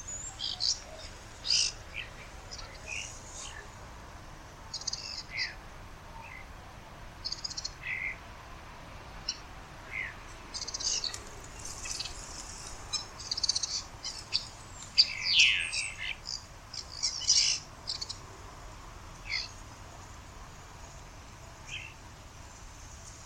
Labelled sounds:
Spotless Starling (Sturnus unicolor)
- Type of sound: evening song